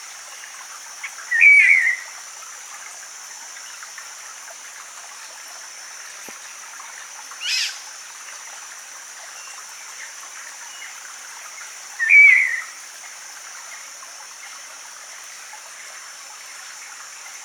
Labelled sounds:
Philippine Bulbul (Hypsipetes philippinus)
- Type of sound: call